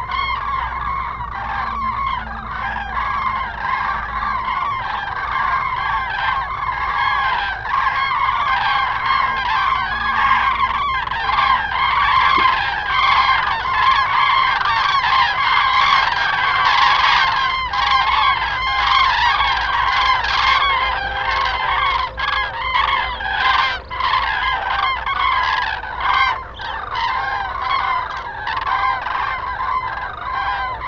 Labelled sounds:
Common Crane (Grus grus)
- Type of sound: flight call